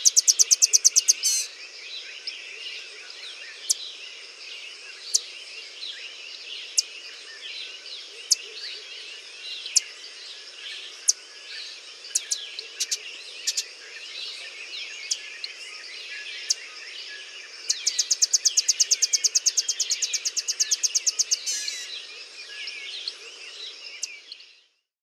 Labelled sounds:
Golden-hooded Tanager (Stilpnia larvata)
- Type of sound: dawn song